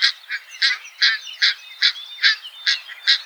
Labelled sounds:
Egyptian Goose (Alopochen aegyptiaca)
- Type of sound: call
- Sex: female, male
- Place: Zellsee, Weilheim-Schongau (near Wessobrunn), Upper Bavaria, Bavaria, Germany
- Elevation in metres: 600
- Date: 2024-04-06 07:15
- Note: short cut of a Soundscape with a rare sound: 3 Ruddy-headed Geese and 3 Egyptian Geese march back and forth on an (unoccupied) pasture, interacting vocally. Near an overgrown older mound (Erdaufschüttung). Very warm and sunny